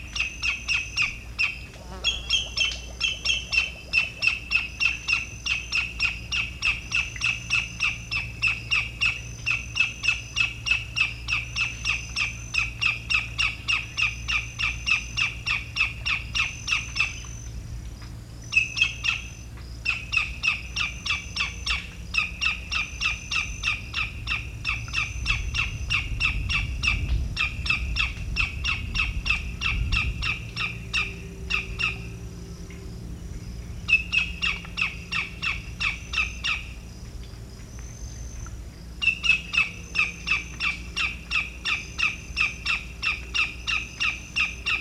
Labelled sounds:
Greater Yellowlegs (Tringa melanoleuca)